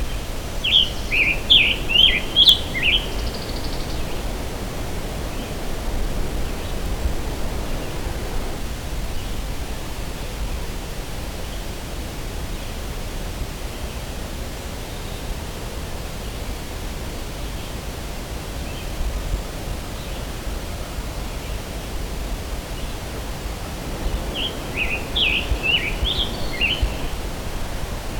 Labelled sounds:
Scarlet Tanager (Piranga olivacea)
- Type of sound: song